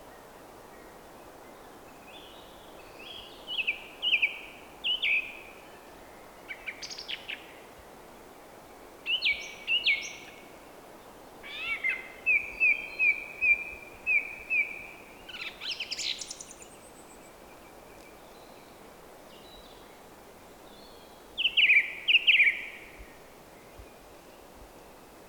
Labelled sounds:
Song Thrush (Turdus philomelos)
- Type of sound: song